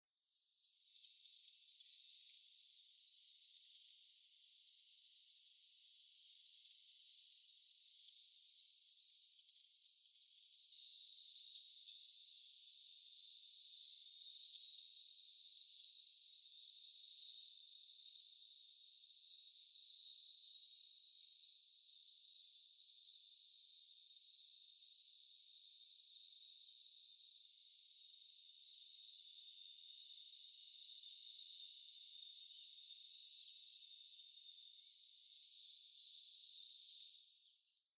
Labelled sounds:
Goldcrest (Regulus regulus)
- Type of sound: call
- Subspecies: japonensis
- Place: Cape Nanhui, China
- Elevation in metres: 0
- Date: 2020-11-12 09:30